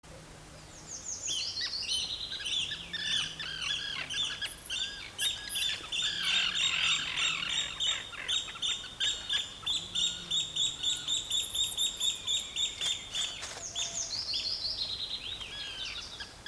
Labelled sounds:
Eurasian Oystercatcher (Haematopus ostralegus)
- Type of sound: alarm call
- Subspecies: longipes
- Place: Vorotynsky District, Nizhny Novgorod Oblast, Russian Federation
- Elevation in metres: 60
- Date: 2018-05-12 08:00